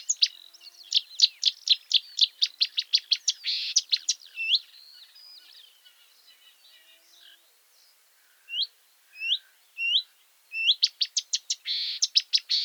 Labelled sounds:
Marsh Warbler (Acrocephalus palustris)
- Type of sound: song